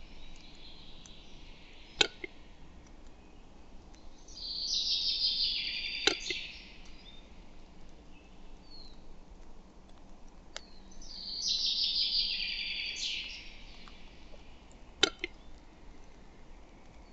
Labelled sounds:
Western Capercaillie (Tetrao urogallus)